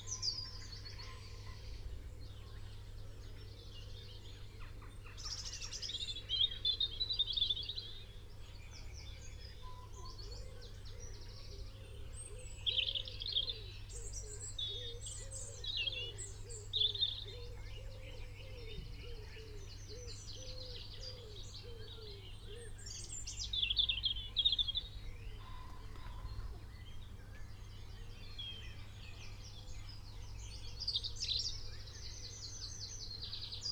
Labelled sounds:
European Robin (Erithacus rubecula)
- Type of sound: song